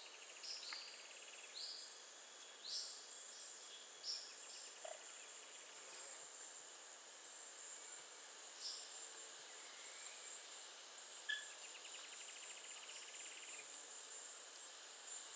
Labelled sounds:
Flammulated Bamboo Tyrant (Hemitriccus flammulatus)
- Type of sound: call